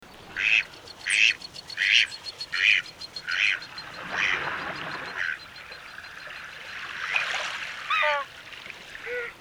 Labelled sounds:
American Black Duck (Anas rubripes)
- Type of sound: call
- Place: Nelson Beach, Plymouth, Plymouth Co., Massachusetts, United States
- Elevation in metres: 0
- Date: 2014-11-16 10:00
- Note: natural vocalization; calls from a phenotypically pure male bird flying from a small saltmarsh into an open bay